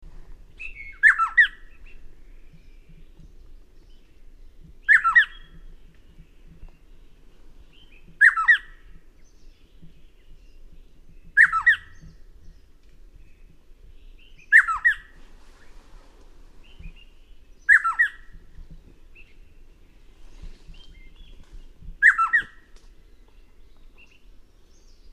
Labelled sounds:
Spot-breasted Scimitar Babbler (Erythrogenys mcclellandi)
- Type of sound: song
- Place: Ghosu Bird Sanctuary, Nagaland, India
- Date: 2005-12-28
- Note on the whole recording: male and female duetting?